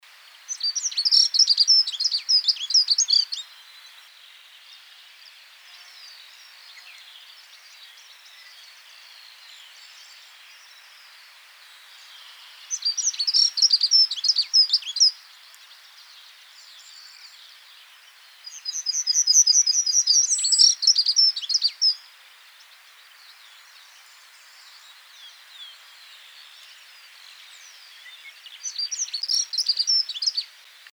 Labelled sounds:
Dunnock (Prunella modularis)
- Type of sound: song
- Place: Upper Lodge Wood, Stanmer Park, Brighton, United Kingdom
- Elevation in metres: 170
- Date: 2020-05-28 08:08